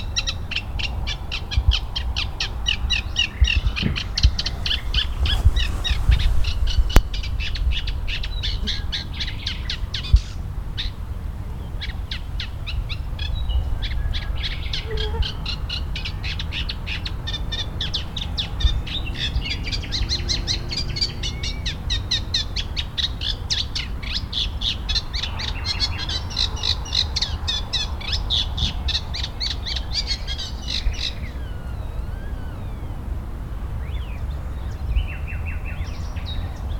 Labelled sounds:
Eurasian Reed Warbler (Acrocephalus scirpaceus)
- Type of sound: song